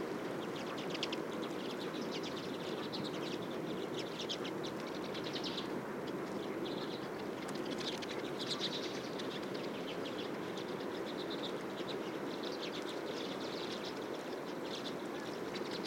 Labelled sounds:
Common Redpoll (Acanthis flammea)